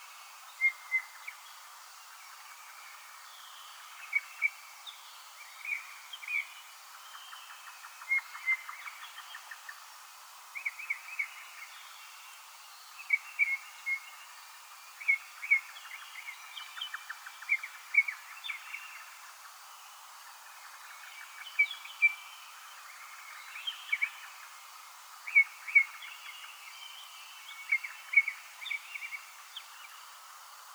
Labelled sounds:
Black-breasted Thrush (Turdus dissimilis)
- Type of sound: song